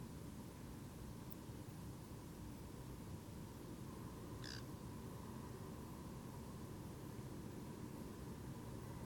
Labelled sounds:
Sedge Warbler (Acrocephalus schoenobaenus)
- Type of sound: nocturnal flight call
- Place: Besançon, Doubs, Bourgogne-Franche-Comté, France
- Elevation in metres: 300
- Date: 2022-07-31 00:00
- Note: No idea !!